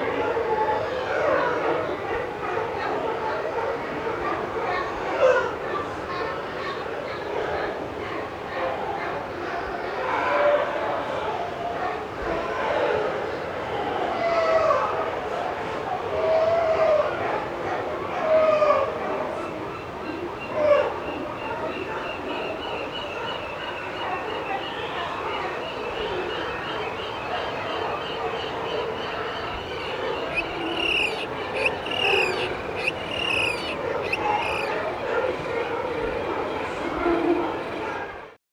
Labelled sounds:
Cassin's Auklet (Ptychoramphus aleuticus)
- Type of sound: song